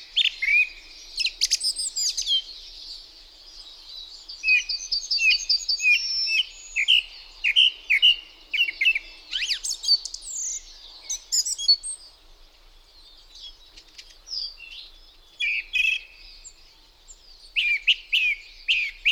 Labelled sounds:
Song Thrush (Turdus philomelos)
- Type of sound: song